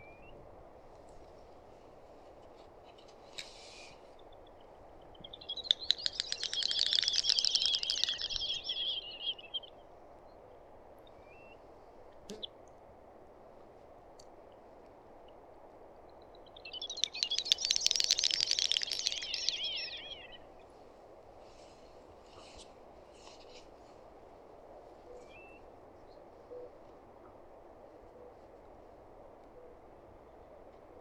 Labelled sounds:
Great Snipe (Gallinago media)
- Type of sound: song